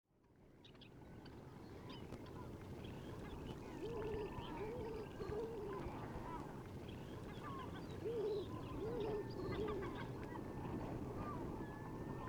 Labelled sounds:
King Eider (Somateria spectabilis)
- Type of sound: song
- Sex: male
- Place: Barrow, North Slope Borough, Alaska, United States
- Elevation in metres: 0
- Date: 2017-06-14 22:07
- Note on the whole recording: One pair. The recording is amplified 3 db